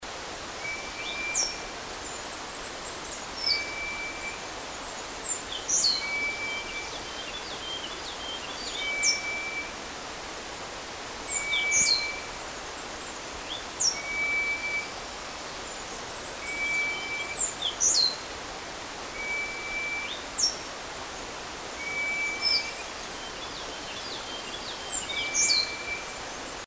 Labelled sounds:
Bicolored Antpitta (Grallaria rufocinerea)
- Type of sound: song
- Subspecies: rufocinerea
- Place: Finca La Selva (Quebrada San Jose), sobre Toche, Cajamarca, Tolima, Colombia
- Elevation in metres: 2742
- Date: 1998-08-18 06:28
- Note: Cut 1 of 3 from one recording